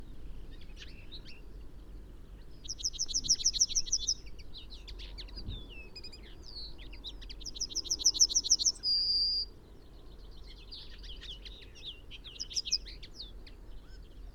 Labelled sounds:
Yellowhammer (Emberiza citrinella)
- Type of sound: song
- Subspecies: citrinella
- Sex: male
- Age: adult
- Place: Ryedale District, (near Helperthorpe), North Yorkshire, England, United Kingdom
- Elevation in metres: 80
- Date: 2021-03-12 07:13